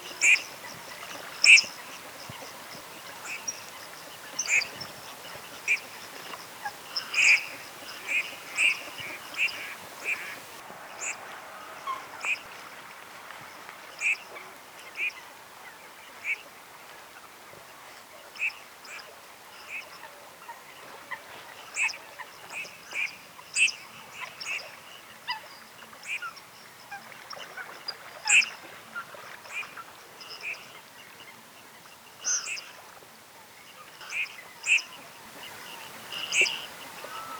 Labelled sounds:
Red-crested Pochard (Netta rufina)
- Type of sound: song